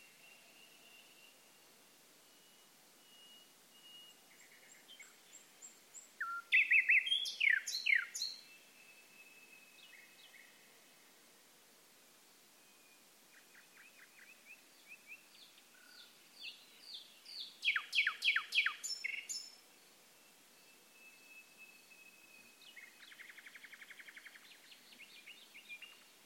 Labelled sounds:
Common Nightingale (Luscinia megarhynchos)
- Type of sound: song